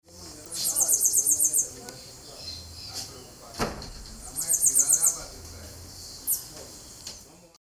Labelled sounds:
Bananaquit (Coereba flaveola)
- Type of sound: song
- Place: STRI laboratory, Isla Colon, Bocas del Toro, Panama
- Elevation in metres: 0
- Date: 2014-03-14 07:30
- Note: Noisy background